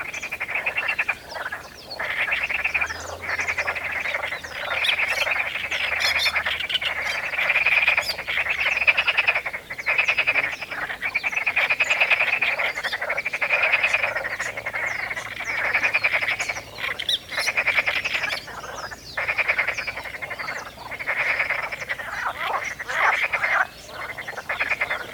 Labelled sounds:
Great Reed Warbler (Acrocephalus arundinaceus)
- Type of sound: song